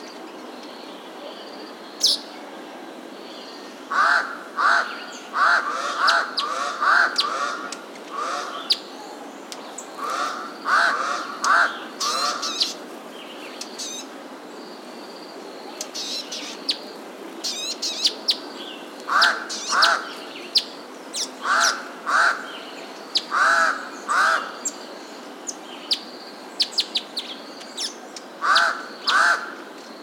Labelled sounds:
Pied Crow (Corvus albus)
- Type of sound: call